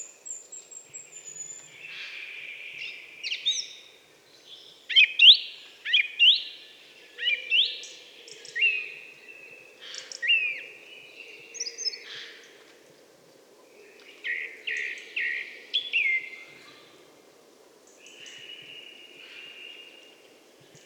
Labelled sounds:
Hazel Grouse (Tetrastes bonasia)
- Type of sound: song